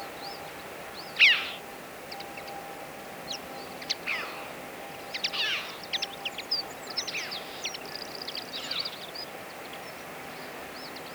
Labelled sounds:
Red-billed Chough (Pyrrhocorax pyrrhocorax)
- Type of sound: flight call
- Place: Arrondissement de Quimper (near Plogoff), Finistere, Brittany, France
- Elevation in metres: 50
- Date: 2024-04-03 08:30